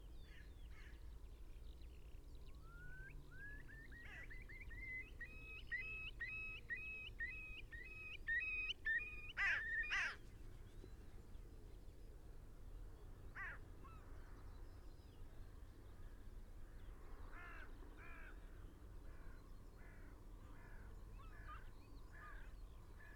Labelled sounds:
Eurasian Curlew (Numenius arquata)
- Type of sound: call, flight call, song
- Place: Ryedale District (near West Heslerton), North Yorkshire, England, United Kingdom
- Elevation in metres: 170
- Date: 2017-04-09 08:25
- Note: Curlew flight song ... not filtered ... parabolic ... background noise